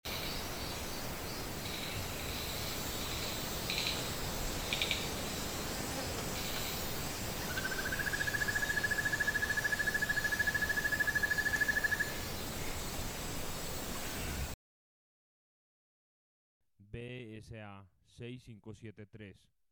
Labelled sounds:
White-necked Puffbird (Notharchus hyperrhynchus)